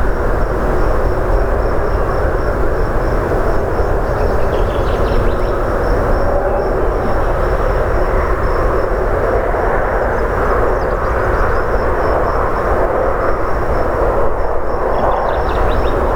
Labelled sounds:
Kirtland's Warbler (Setophaga kirtlandii)